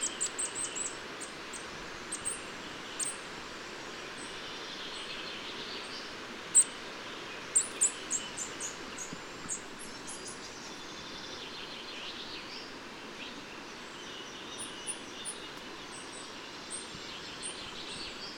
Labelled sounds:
Eurasian Nuthatch (Sitta europaea)
- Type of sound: call